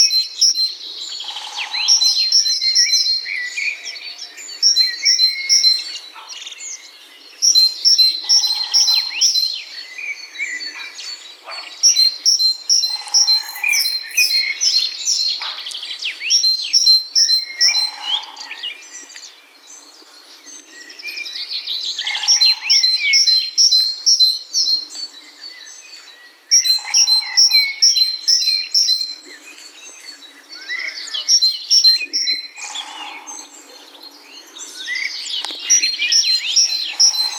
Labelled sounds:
Great Tit (Parus major)